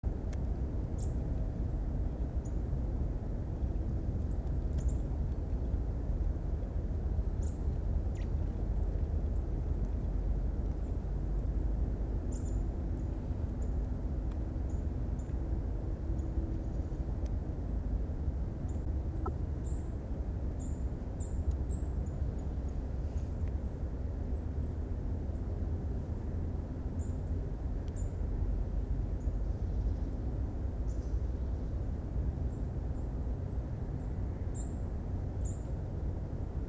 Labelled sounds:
Eurasian Nuthatch (Sitta europaea)
- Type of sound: call
- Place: Cheboksary, gorod Cheboksary, Республика Чувашская - Чувашия, Russian Federation
- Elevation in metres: 190
- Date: 2013-10-31 10:30